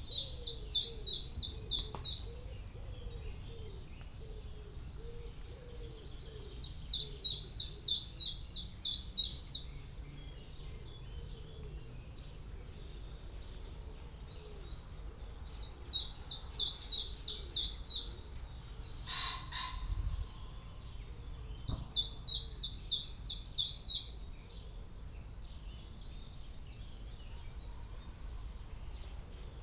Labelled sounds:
Common Chiffchaff (Phylloscopus collybita)
- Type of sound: song